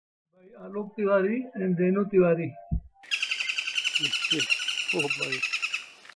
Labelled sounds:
Scaly-bellied Woodpecker (Picus squamatus)
- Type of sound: flight call
- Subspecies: squamatus
- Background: Rufous-bellied Niltava (Niltava sundara), Ashy Drongo (Dicrurus leucophaeus), Eurasian Jay (Garrulus glandarius), Scaly-bellied Woodpecker (Picus squamatus), Black Bulbul and Slaty-headed Parakeet were species present and were identified. Some other Thrushes and Laughing Thrushes were present as well ( could not be identified precisely )
- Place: D.P.F.Dain Kund, Chamba, Himachal Pradesh, India
- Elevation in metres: 2417
- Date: 2008-06-24 11:00
- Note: Two birds were foraging on a pine tree in high altitude hill-slope forest ; One flew away and called